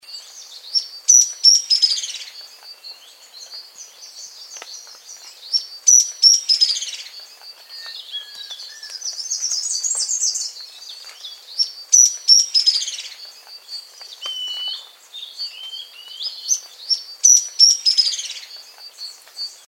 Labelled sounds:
Line-cheeked Spinetail (Cranioleuca antisiensis)
- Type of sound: song
- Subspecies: antisiensis
- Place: Bosque Protector El Tundo, Sozoranga, Loja, Ecuador
- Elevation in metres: 1700
- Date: 2003-01-25 07:00